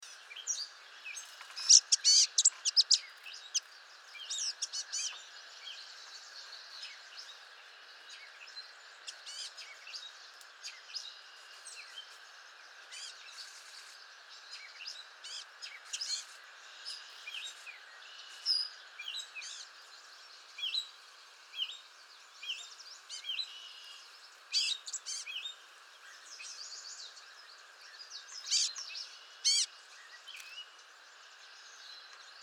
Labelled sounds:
Blue-grey Gnatcatcher (Polioptila caerulea)
- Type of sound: call, song
- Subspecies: caerulea
- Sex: female, male
- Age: adult
- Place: Magee Marsh - boardwalk, Lucas County, Ohio, United States
- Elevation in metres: 170
- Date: 2023-05-15 07:36
- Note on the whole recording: widely-spaced vocalizations from a nesting pair, nesting where hundreds of birders walk by within a few meters of the nest